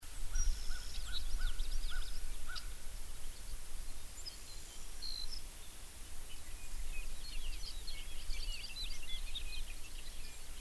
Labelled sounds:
Bobolink (Dolichonyx oryzivorus)
- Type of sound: song
- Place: Foam Lake No. 276 (near Margo), Division No. 10, Saskatchewan, Canada
- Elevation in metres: 550
- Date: 2013-06-26 07:00
- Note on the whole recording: Uploaded by Ian Cruickshank